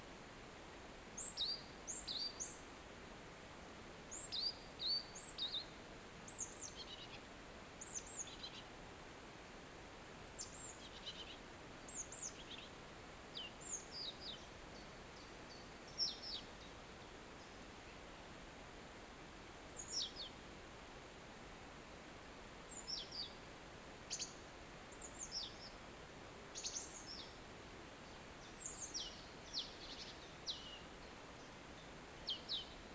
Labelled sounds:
Great Tit (Parus major)
- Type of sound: call
- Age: adult
- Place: Dubrava, Brescki rajon, Brest Region, Belarus
- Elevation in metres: 160
- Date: 2021-09-12 08:27
- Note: This is a Great Tit I think. About common chiffchaff in the background I'm sure